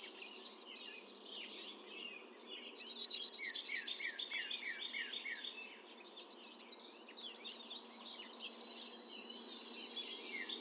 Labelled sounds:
Prairie Warbler (Setophaga discolor)
- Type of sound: song